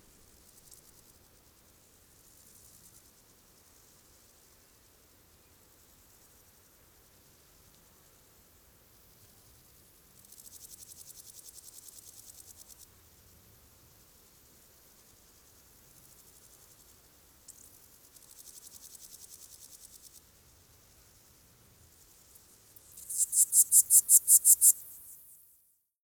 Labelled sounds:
Mieg's Saddle Bush-cricket (Neocallicrania miegii)
- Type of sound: calling song